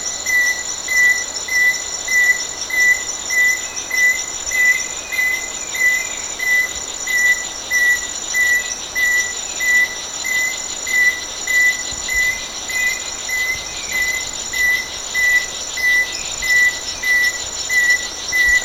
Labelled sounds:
Black-crowned Antpitta (Pittasoma michleri)
- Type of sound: song